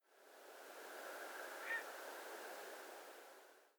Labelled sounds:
Grey Heron (Ardea cinerea)
- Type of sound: flight call, nocturnal flight call
- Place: Tychy Hetmańska (near Tychy), Tychy, śląskie, Poland
- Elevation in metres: 260
- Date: 2020-03-17 03:11